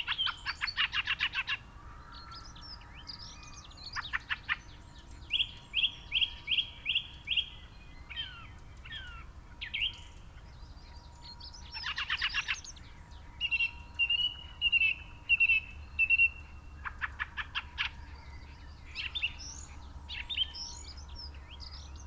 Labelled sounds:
Fieldfare (Turdus pilaris)